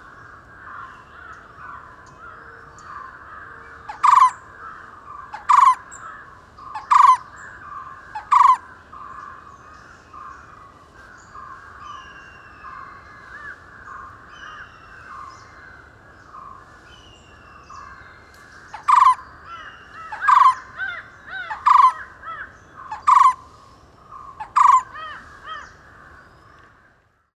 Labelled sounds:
White-cheeked Barbet (Psilopogon viridis)